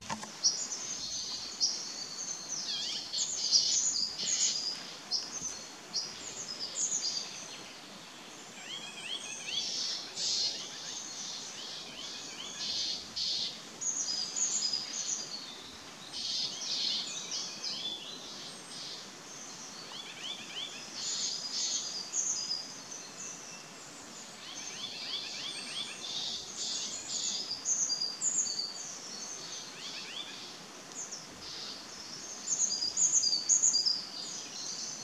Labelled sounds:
Algerian Nuthatch (Sitta ledanti)
- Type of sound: alarm call, call
- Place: Tassadane Haddada, Wilaya de Jijel, Algeria
- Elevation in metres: 950
- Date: 2018-05-25 09:52
- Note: Par mesure de sécurité le point d'observation de la Sitta ledanti n'est pas exact